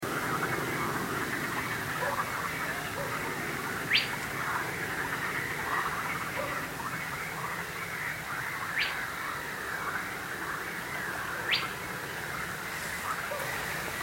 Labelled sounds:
Spotted Crake (Porzana porzana)
- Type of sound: call
- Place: Breukeleveen, Wijdemeren, Noord-Holland, Netherlands
- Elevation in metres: 0
- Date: 2015-05-08 00:01